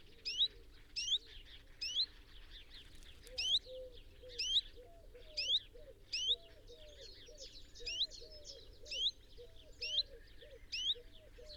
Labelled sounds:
Common Chiffchaff (Phylloscopus collybita)